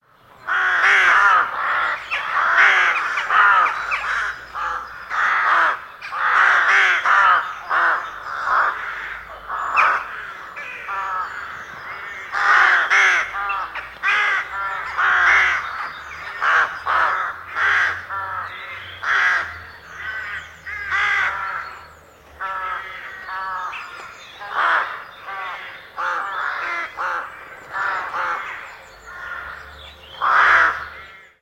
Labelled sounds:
Rook (Corvus frugilegus)
- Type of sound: call
- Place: Lihula, Lihula Parish, Lääne maakond, Estonia
- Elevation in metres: 20
- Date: 2008-05-03 07:00